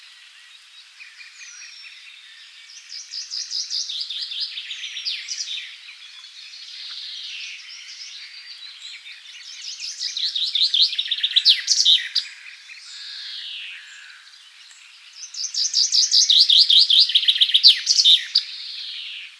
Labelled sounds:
Common Chaffinch (Fringilla coelebs)
- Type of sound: song
- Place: Uckermark (near Schwedt/Oder), Brandenburg, Germany
- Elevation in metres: 0
- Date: 2016-05-27 10:30
- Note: Beutelmeise arbeitet am Nest und unterbricht in regelmäßigen Abständen für den zu hörenden Ruf